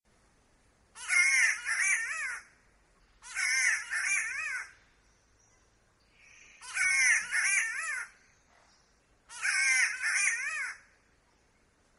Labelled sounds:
Northern Catbird (Ailuroedus jobiensis)
- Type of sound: call
- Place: Madang Province, Papua New Guinea
- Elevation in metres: 200
- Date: 2012-07-11 07:30
- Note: Recorded close to the mist-netting area in Brahmin